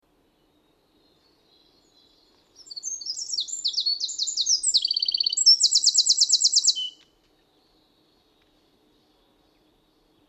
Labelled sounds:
Eurasian Wren (Troglodytes troglodytes)
- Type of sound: song
- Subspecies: cypriotes
- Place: Cedar Valley, Tripolos Nature Reserve 32 41'E 35 00'N, Cyprus
- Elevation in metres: 1137
- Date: 2006-05-13 05:31
- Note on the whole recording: Has low frequency trill